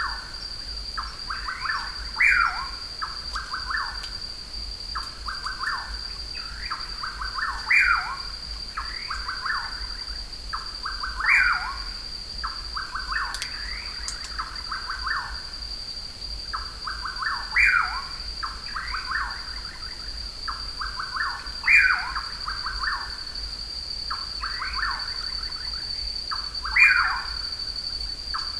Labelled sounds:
Pauraque (Nyctidromus albicollis)
- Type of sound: song